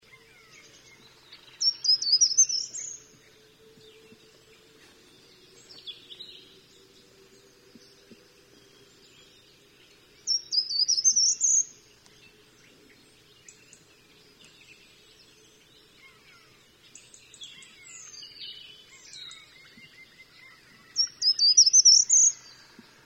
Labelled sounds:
Short-toed Treecreeper (Certhia brachydactyla)
- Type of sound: song
- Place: Navàs, El Bages, Catalunya, Spain
- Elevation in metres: 550
- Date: 2022-03-13 09:30